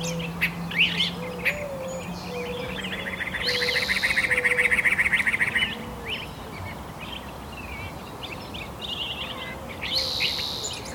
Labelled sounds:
Cactus Wren (Campylorhynchus brunneicapillus)
- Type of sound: song